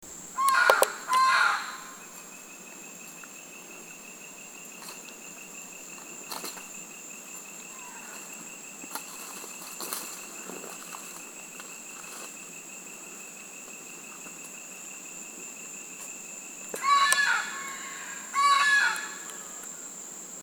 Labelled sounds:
Red-throated Caracara (Ibycter americanus)
- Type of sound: call
- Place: Purus River, Boca do Acre, State of Amazonas, Brazil
- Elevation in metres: 150
- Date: 2016-05-21 06:00
- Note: FCF01704 - Fonoteca Casa da Floresta